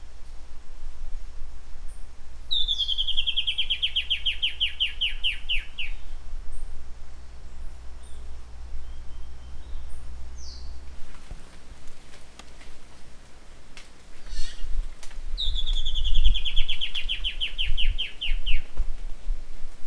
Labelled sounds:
White-bellied Antbird (Myrmeciza longipes)
- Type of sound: song
- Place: El Valle de Antón, Coclé Province, Panama
- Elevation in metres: 600
- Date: 2018-09-03 07:58
- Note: Recording was edited for length